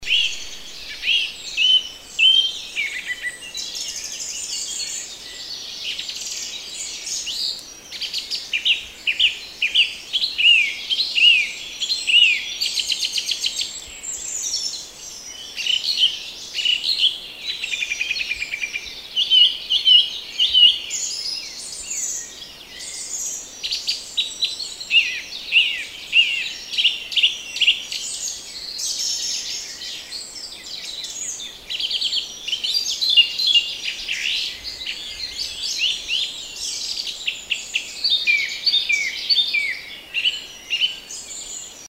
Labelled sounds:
Song Thrush (Turdus philomelos)
- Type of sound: song
- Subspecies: philomelos
- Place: Domaine du Rey, Lignairolles, France
- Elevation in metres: 300
- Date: 2011-05-15